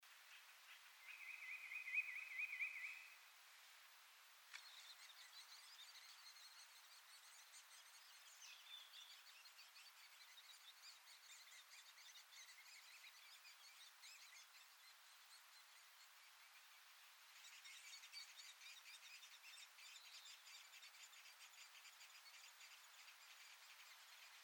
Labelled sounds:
White-breasted Nuthatch (Sitta carolinensis)
- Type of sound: call, song
- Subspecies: aculeata
- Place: Santa Ana River Valley, San Bernardino Mountains, United States
- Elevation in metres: 1900
- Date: 2001-06-03 17:15
- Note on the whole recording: Jenks Lake Road, East Flat; about 1900m; 1st recording on this date